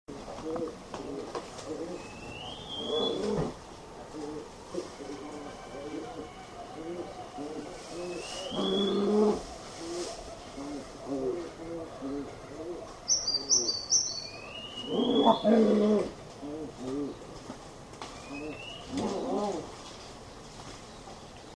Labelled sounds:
Southern Cassowary (Casuarius casuarius)
- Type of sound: call
- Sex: male
- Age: juvenile
- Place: Cassowary House, Kuranda, Queensland, Australia
- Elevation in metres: 360
- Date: 2015-08-30 11:00
- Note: Male giving the growling response call in reply to the anxiety note from the tiny chick, first seen Aug 27 and about 10 days old on Aug 30